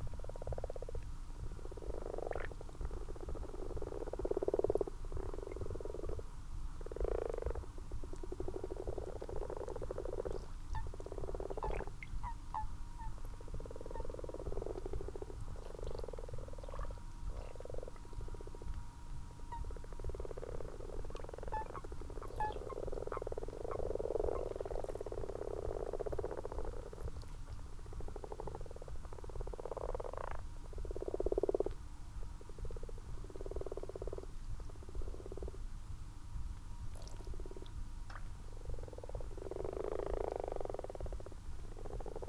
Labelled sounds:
Common Frog (Rana temporaria)
- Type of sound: advertisement call